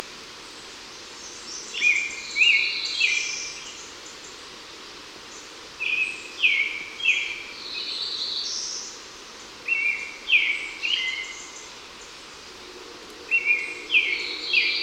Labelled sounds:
Cerulean Warbler (Setophaga cerulea)
- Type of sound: song
- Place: Westchester Township (near Chesterton), Porter County, Indiana, United States
- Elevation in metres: 180
- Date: 2022-06-27 14:30